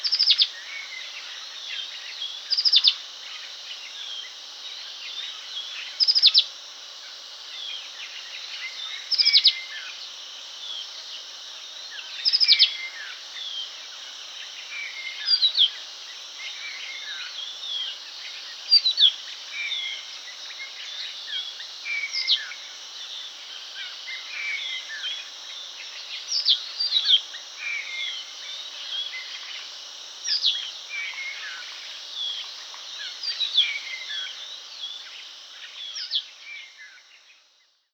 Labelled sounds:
Whiskered Yuhina (Yuhina flavicollis)
- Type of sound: song